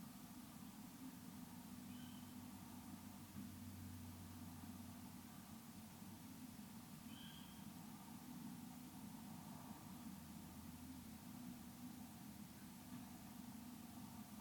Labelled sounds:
Tawny Owl (Strix aluco)
- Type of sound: call